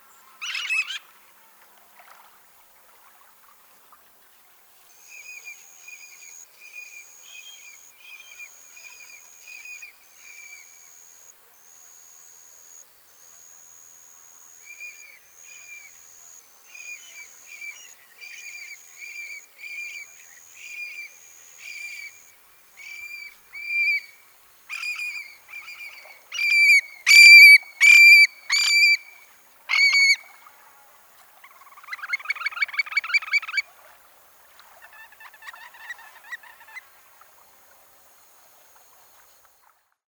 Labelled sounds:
Willet (Tringa semipalmata)